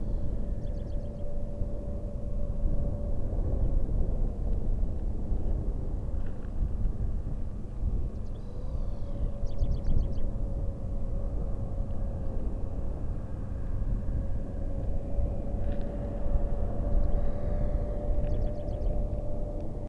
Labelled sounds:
Puna Pipit (Anthus brevirostris)
- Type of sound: song